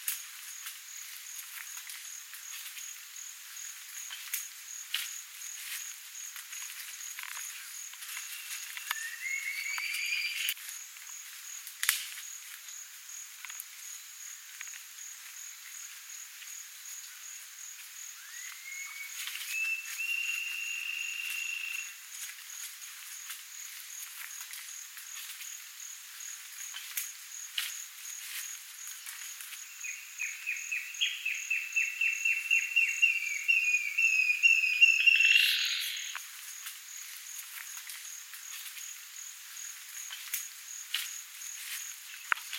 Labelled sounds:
Yellow-billed Jacamar (Galbula albirostris)
- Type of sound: song